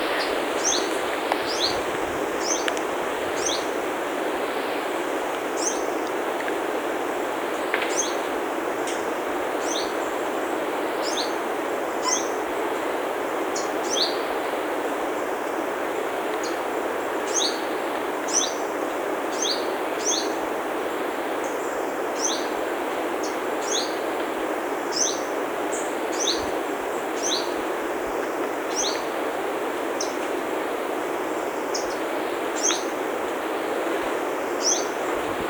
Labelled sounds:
Olive-backed Sunbird (Cinnyris jugularis)
- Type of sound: call
- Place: Sulawesi: Tangkoko lowlands, Indonesia
- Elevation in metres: 30
- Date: 1997-07-18